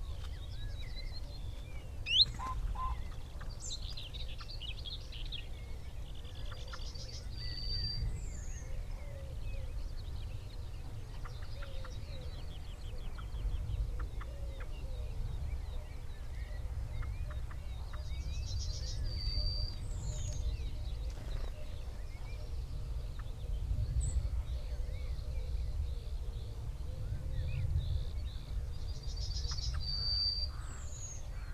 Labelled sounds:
Common Chiffchaff (Phylloscopus collybita)